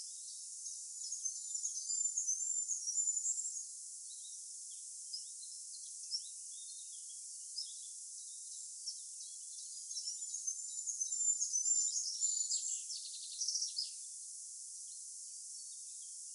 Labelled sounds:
Goldcrest (Regulus regulus)
- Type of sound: song